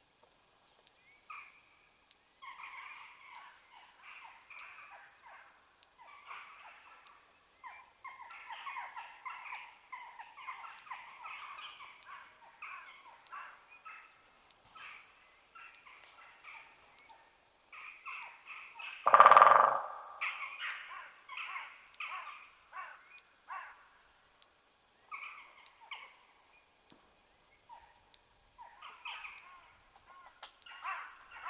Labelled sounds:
Great Spotted Woodpecker (Dendrocopos major)